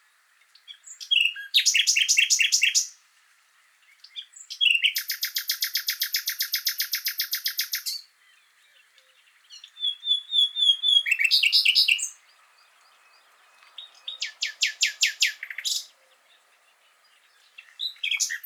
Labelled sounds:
Common Nightingale (Luscinia megarhynchos)
- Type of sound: song